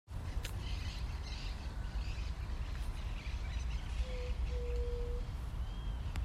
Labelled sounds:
White-tipped Dove (Leptotila verreauxi)
- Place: Buenos Aires, Comuna 15, Buenos Aires, Argentina
- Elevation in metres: 20
- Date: 2023-07-27 13:48
- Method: in the hand